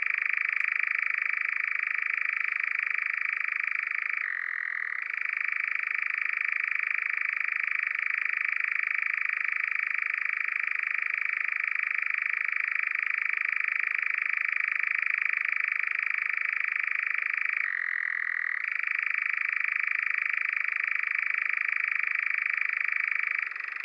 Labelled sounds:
European Nightjar (Caprimulgus europaeus)
- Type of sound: song